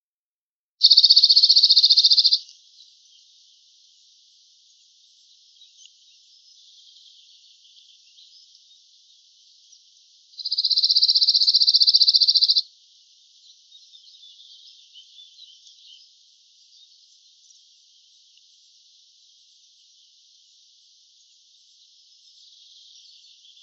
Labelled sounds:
Cirl Bunting (Emberiza cirlus)
- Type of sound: song
- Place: Baziège, Haute-Garonne, Midi-Pyrénées, France
- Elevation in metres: 200
- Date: 2013-07-14 08:30